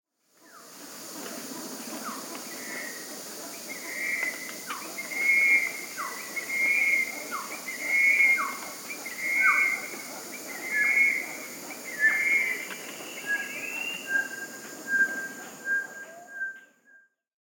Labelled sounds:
Moluccan Monarch (Symposiachrus bimaculatus)
- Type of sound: song
- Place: Weda, Central Halmahera, North Maluku, Indonesia
- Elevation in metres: 80
- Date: 2019-09-01 08:30